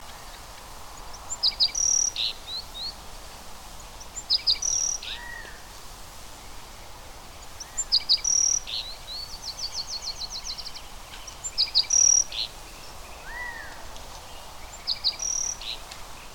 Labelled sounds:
Black-throated Sparrow (Amphispiza bilineata)